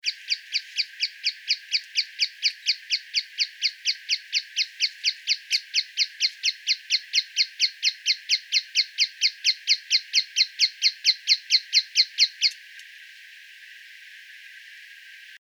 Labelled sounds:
Mouse-colored Tapaculo (Scytalopus speluncae)
- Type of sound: song
- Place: Parna Caparaó, Alto Caparaó, Minas Gerais, Brazil
- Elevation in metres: 1950
- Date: 2014-07-05 12:00
- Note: Spontaneously song. In the middle portion of the Trilha do Aurélio (Cloud forest)